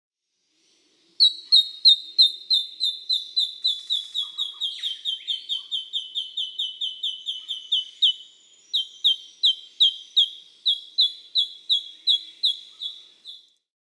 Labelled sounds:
White-throated Treecreeper (Cormobates leucophaea)
- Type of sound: song
- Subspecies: minor
- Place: Tully Falls National Park, Queensland, Australia
- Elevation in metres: 900
- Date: 2020-01-19 08:30